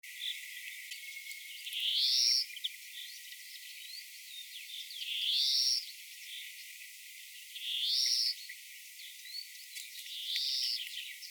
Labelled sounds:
European Greenfinch (Chloris chloris)
- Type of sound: call
- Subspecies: chloris
- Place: Cheboksary, gorod Cheboksary, Республика Чувашская - Чувашия, Russian Federation
- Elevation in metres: 190
- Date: 2014-06-03 13:30